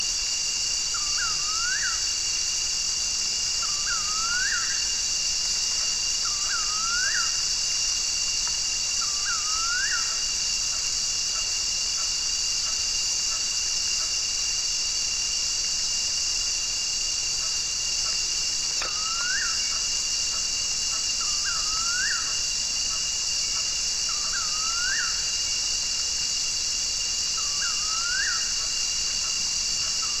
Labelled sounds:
Silky-tailed Nightjar (Antrostomus sericocaudatus)
- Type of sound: song
- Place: Carajás, Aguas Claras area, Pará, Brazil
- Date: 2005-01-20 18:30
- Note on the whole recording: ID certainty 100%. (Archiv. tape 357 side A track 7 seq. A)